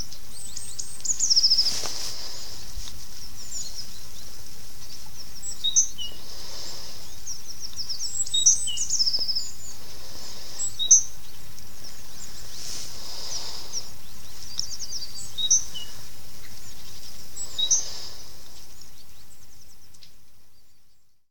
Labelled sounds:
Great Tit (Parus major)